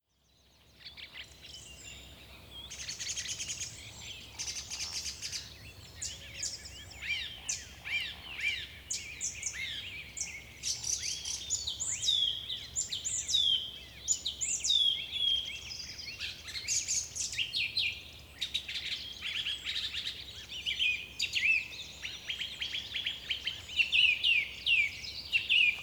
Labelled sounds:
Song Thrush (Turdus philomelos)
- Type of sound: song
- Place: Naturpark Stromberg-Heuchelberg, Baden-Württemberg, Germany
- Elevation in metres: 300
- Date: 2021-06-02 21:51
- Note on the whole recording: Clearing in mixed forest. Extract of XC657155. Equipment: Sony PCM-D100